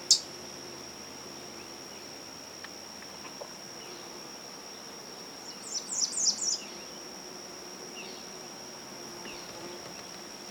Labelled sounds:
Canada Warbler (Cardellina canadensis)